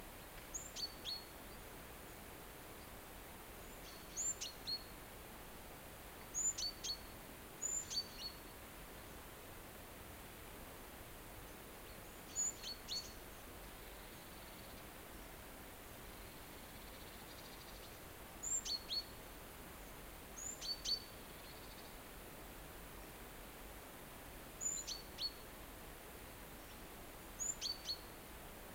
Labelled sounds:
Great Tit (Parus major)
- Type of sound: call
- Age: adult
- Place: Dubrava, Brescki rajon, Brest Region, Belarus
- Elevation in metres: 160
- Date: 2021-09-03 08:27
- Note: Tits are difficult birds for me. Is it Great Tit?